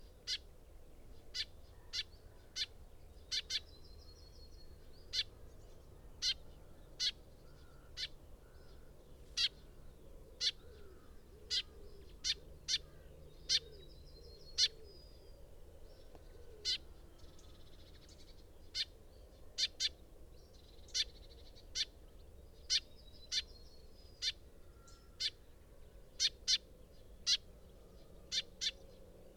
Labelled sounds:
Eurasian Tree Sparrow (Passer montanus)
- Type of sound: call
- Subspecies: montanus
- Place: Ryedale District (near West Heslerton), North Yorkshire, England, United Kingdom
- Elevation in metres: 170
- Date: 2018-07-18 05:57